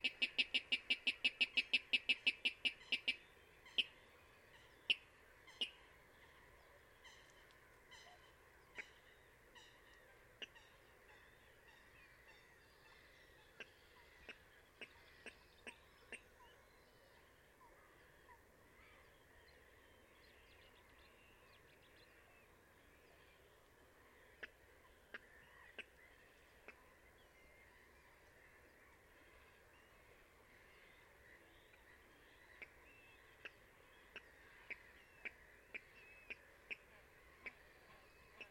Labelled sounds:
Water Rail (Rallus aquaticus)
- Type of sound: call, song
- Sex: male
- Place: Hensies, Hainaut, Région wallonne, Belgium
- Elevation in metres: 20
- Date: 2015-04-07 20:45
- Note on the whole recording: Exited male call - song, call of two males , dispute & escape of one male, call of the victorious male. Telinga PRO 5 PIP